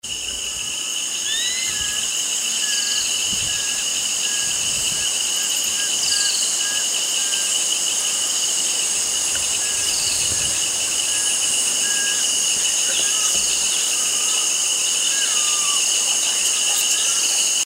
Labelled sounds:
Yellow-casqued Hornbill (Ceratogymna elata)
- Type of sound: song
- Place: Kakum National Park, Ghana
- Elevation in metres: 200
- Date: 2010-03-03
- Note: Distant recording of several birds in a roosting flock, we were watching them from the canopy walkway as they came in to roost in a distant tree